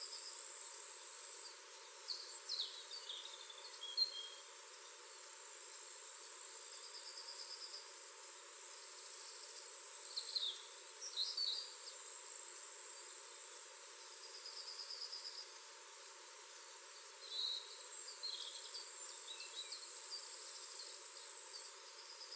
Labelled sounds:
European Robin (Erithacus rubecula)
- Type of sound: song